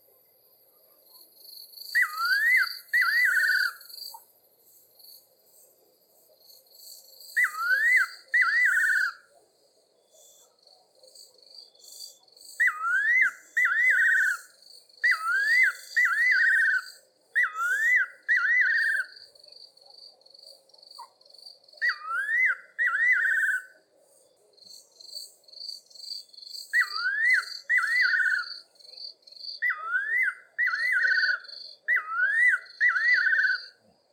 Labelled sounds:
Fiery-necked Nightjar (Caprimulgus pectoralis)
- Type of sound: song